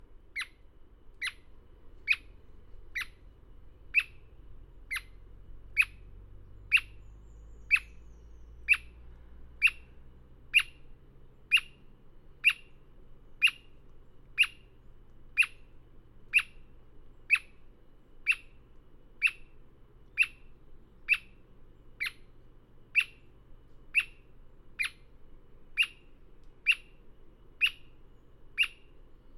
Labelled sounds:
Brasilia Tapaculo (Scytalopus novacapitalis)
- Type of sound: song
- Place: Casca d'Anta, Parque Nacional da Serra da Canastra, Minas Gerais, Brazil
- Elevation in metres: 850
- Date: 2018-07-05 07:30